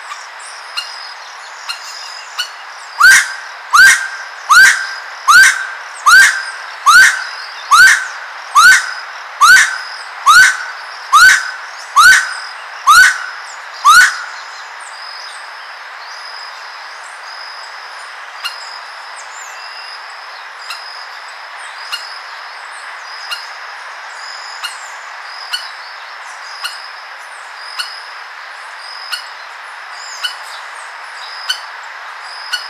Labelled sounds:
Slaty-breasted Wood Rail (Aramides saracura)